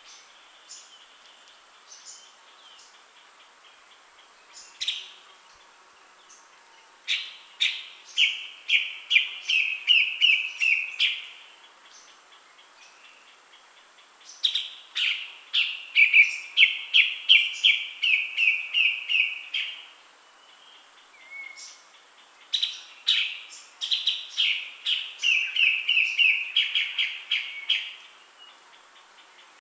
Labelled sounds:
Sharpe's Greenbul (Phyllastrephus alfredi)
- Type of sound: song